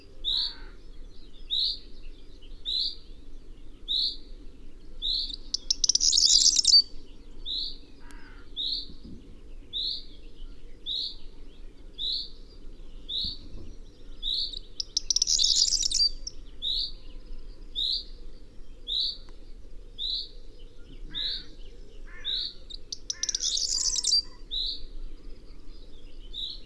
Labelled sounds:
Corn Bunting (Emberiza calandra)
- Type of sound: song
- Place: Ryedale District (near Helperthorpe), North Yorkshire, England, United Kingdom
- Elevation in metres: 80
- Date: 2009-05-31 06:07